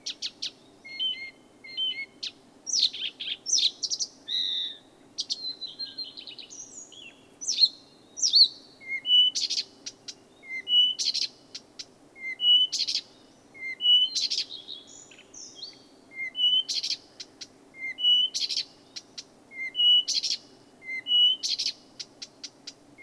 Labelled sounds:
Blyth's Reed Warbler (Acrocephalus dumetorum)